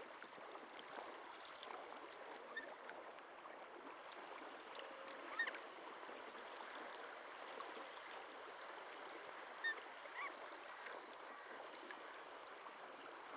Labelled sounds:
Bar-tailed Godwit (Limosa lapponica)
- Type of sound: call